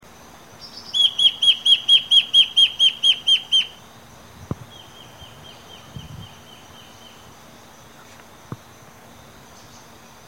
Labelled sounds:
Zeledon's Antbird (Percnostola zeledoni)
- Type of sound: song
- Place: parque nacional general omar torrijos, cocle, panama, Panama
- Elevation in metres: 700
- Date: 2004-10-05
- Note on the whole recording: check out the delivery rate in comparison to south american forms!